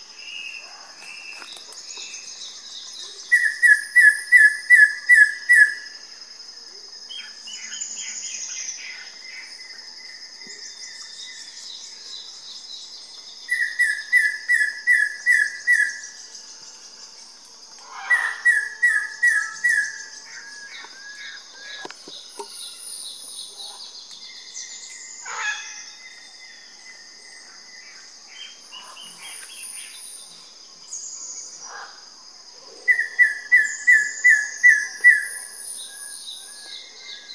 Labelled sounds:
Goeldi's Antbird (Percnostola goeldii)
- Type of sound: song